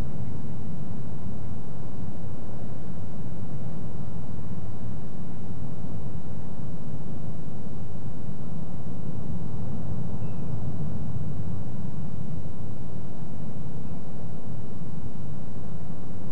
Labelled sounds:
Mallard (Anas platyrhynchos)
- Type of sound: nocturnal flight call